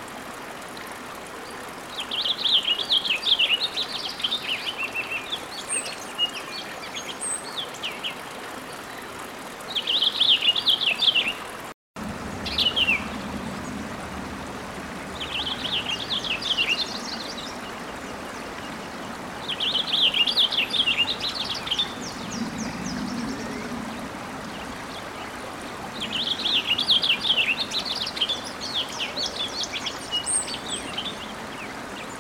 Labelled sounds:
Cassin's Finch (Haemorhous cassinii)
- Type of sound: song